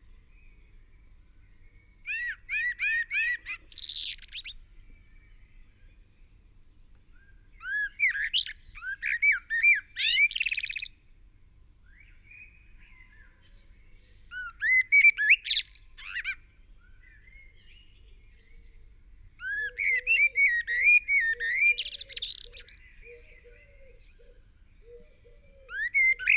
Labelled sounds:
Common Blackbird (Turdus merula)
- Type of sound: song